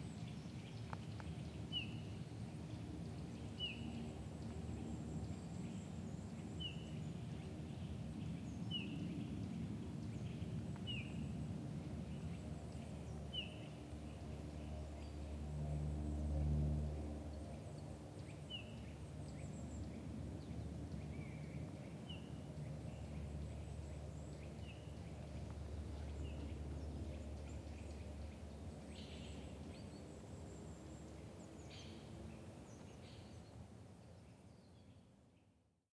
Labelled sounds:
Eurasian Bullfinch (Pyrrhula pyrrhula)